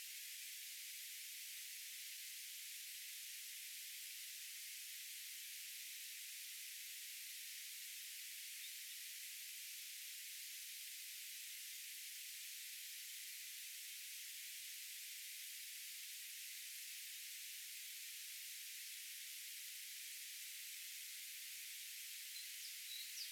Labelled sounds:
Coal Tit (Periparus ater)
- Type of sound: song